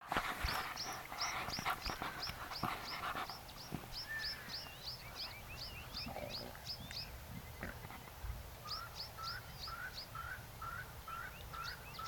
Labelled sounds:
Levaillant's Cisticola (Cisticola tinniens)
- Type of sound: call
- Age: adult
- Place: Florisbad Quarternary Research Station, patch with karroid shrubs and thorn trees, Soutpan, Free State, South Africa
- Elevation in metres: 1300
- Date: 2022-05-10 08:30